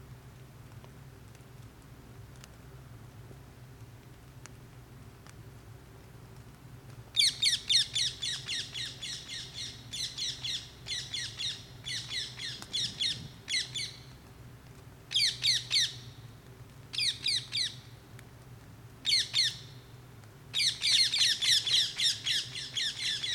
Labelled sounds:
Rose-ringed Parakeet (Psittacula krameri)